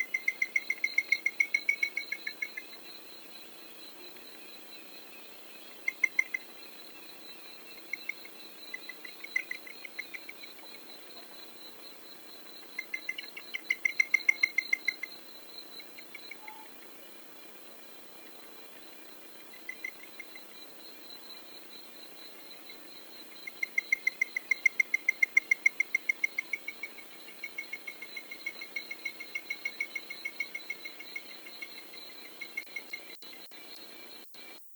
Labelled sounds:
Crested Honey Buzzard (Pernis ptilorhynchus)
- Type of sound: call